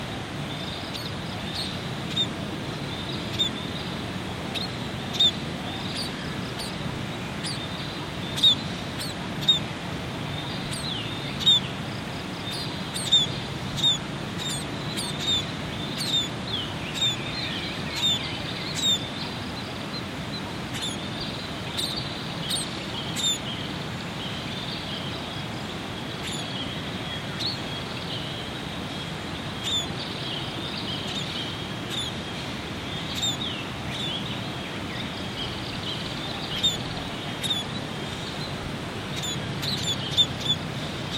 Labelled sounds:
Scaly-breasted Munia (Lonchura punctulata)
- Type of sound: call
- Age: juvenile
- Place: Bogor Botanical Gardens, Bogor, West Java, Indonesia
- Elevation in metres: 280
- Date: 2015-03-11 07:30
- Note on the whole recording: Juvenile calling on the ground next to an adult bird